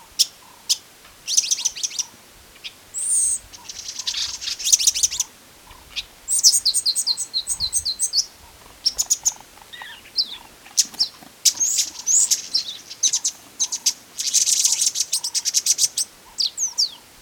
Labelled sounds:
Karoo Scrub Robin (Cercotrichas coryphoeus)
- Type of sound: call, song
- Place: Grahamstown, Western District, Eastern Cape, South Africa
- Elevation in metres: 380
- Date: 2015-06-06 09:30
- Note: Typical calls given by a pair in defense of their territory